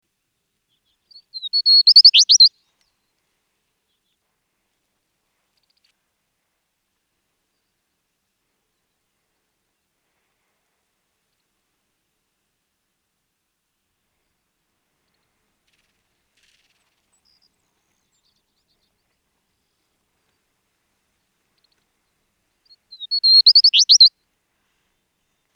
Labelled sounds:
Smith's Longspur (Calcarius pictus)
- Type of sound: song
- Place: Dempster Highway KM 449, Yukon, Canada
- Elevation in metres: 600
- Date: 2014-06-07 07:00
- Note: natural vocalization; song from a male bird perched on a 1m high spruce tree in otherwise treeless, slightly shrubby and somewhat dry alpine tundra